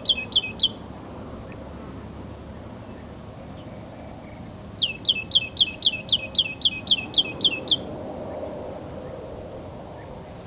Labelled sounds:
Great Tit (Parus major)
- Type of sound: song